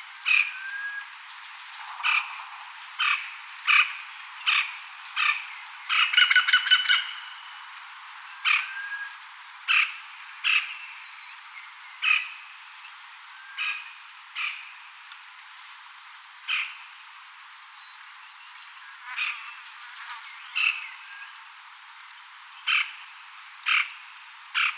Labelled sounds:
Plain Chachalaca (Ortalis vetula)
- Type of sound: song